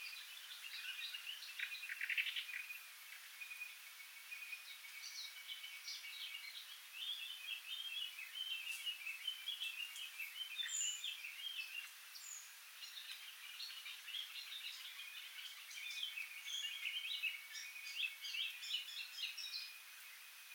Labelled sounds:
Grey Longbill (Macrosphenus concolor)
- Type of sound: song